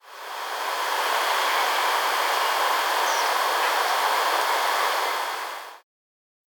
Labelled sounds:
Tree Pipit (Anthus trivialis)
- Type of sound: nocturnal flight call
- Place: Stockholm, Stockholm Municipality, Stockholms län, Sweden
- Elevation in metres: 40
- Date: 2020-05-15 01:30
- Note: First NocMig Tree Pipit on second night recording from home